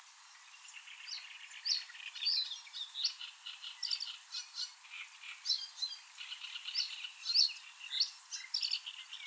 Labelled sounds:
Common Reed Bunting (Emberiza schoeniclus)
- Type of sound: song
- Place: Unteres Odertal (Nationalpark)--Heuzugwiesen, Germany
- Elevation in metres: 0
- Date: 2023-05-21 17:01